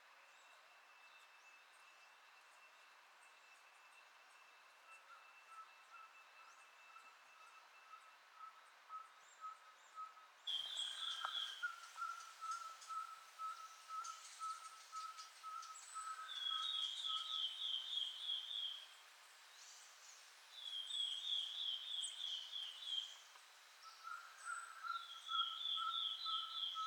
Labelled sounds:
Subtropical Pygmy Owl (Glaucidium parkeri)
- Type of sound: song